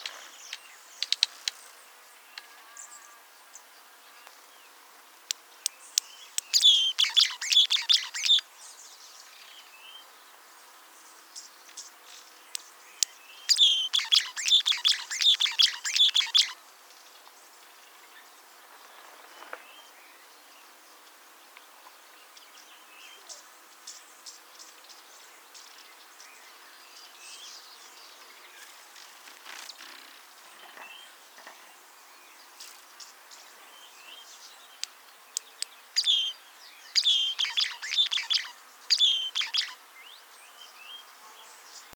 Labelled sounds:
Spot-throated Hummingbird (Thaumasius taczanowskii)
- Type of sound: song